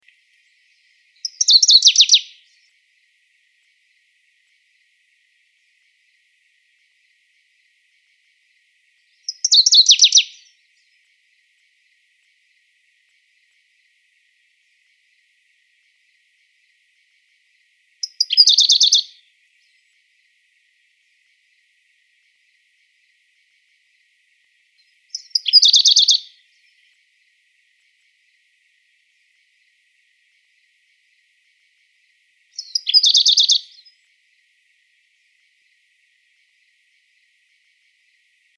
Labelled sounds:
Yellow-streaked Warbler (Phylloscopus armandii)
- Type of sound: song
- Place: Wuling Shan Nature Reserve, Hebei Province, China
- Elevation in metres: 1800
- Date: 2021-06-18 08:22